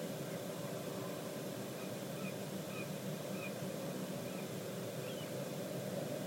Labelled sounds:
European Golden Plover (Pluvialis apricaria)
- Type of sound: nocturnal flight call
- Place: Home, Highland Council, Scotland, United Kingdom
- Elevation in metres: 70
- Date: 2020-04-27 00:30